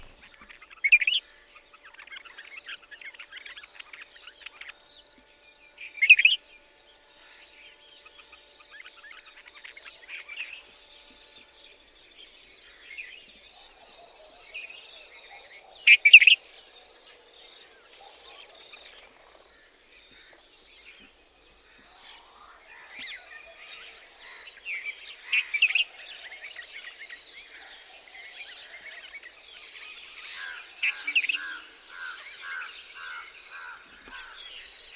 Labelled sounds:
Red-vented Bulbul (Pycnonotus cafer)
- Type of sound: song
- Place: Corbett NP, Uttaranchal, India
- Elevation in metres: 600
- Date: 1974-03-27